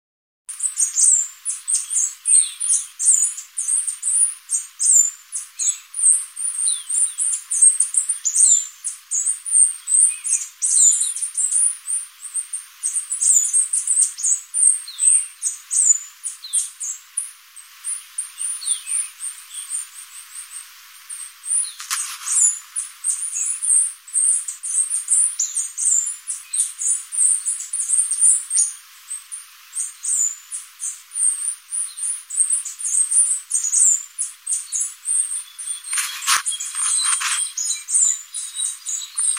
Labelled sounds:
Green-striped Brushfinch (Arremon virenticeps)
- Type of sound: duet, song
- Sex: female, male
- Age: adult
- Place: Atécuaro Morelia, Michoacán, Mexico
- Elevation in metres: 2200
- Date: 2020-09-15 09:17